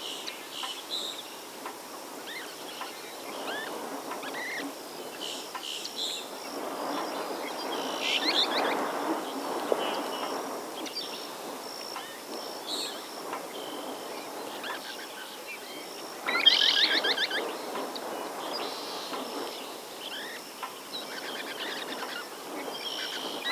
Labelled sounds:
Semipalmated Sandpiper (Calidris pusilla)